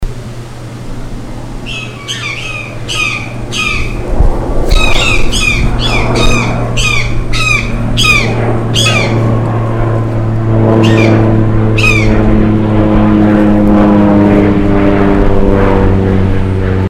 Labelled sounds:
Brown Jay (Psilorhinus morio)
- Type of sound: call
- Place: El Rodeo, Ciudad Colon, San Jose, Costa Rica
- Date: 2009-08-08